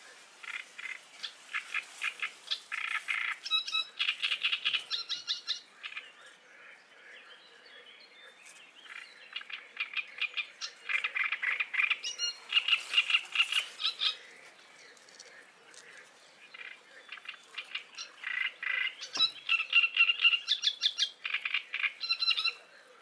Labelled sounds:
Great Reed Warbler (Acrocephalus arundinaceus)
- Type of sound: song